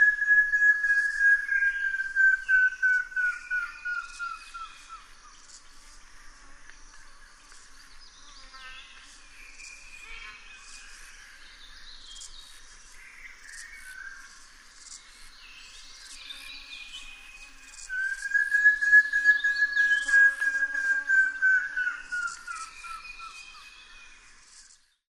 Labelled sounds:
Chocolate-backed Kingfisher (Halcyon badia)
- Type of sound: song